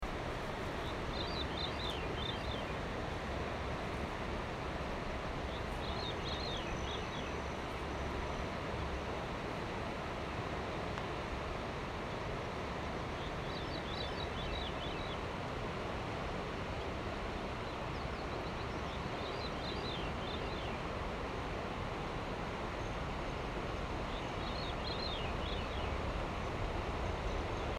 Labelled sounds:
Veery (Catharus fuscescens)
- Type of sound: song
- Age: adult
- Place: Roaring Judy Fish Hatchery, Gunnison County, Colorado, United States
- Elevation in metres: 2500
- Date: 2019-06-14 12:44
- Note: Bird on other side of rapidly flowing river, 40-50m away. Did approach later for visual observation